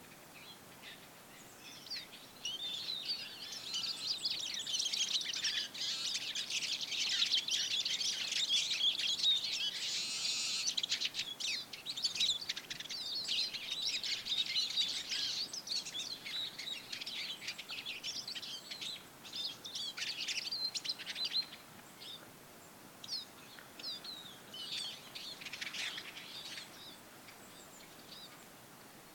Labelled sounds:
Eurasian Siskin (Spinus spinus)
- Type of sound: call, flight call, subsong
- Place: Biebrza NP, Gmina Goniądz, Powiat moniecki, podlaskie, Poland
- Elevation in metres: 110
- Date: 2020-01-16 13:00
- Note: flock on alder